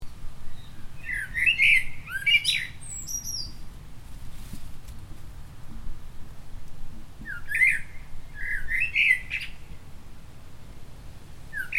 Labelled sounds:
Common Blackbird (Turdus merula)
- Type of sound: song
- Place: Georg-August-Universität Göttingen, northern campus, faculty of forest sciences and ecology, Göttingen, Niedersachsen, Germany
- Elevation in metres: 200
- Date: 2018-05-18 07:00
- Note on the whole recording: Same male as XC416107 ,continuation of the fourth cut